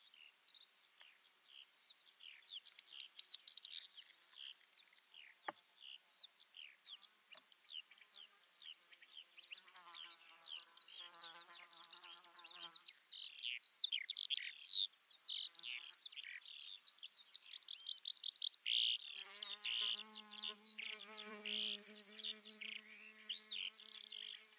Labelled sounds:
Corn Bunting (Emberiza calandra)
- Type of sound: song